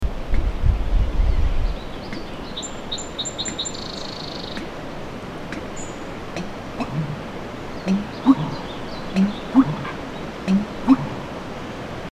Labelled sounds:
American Bittern (Botaurus lentiginosus)
- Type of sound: song
- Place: Pinto Lake, Watsonville, Santa Cruz County, California, United States
- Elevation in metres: 30
- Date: 2015-05-18 13:25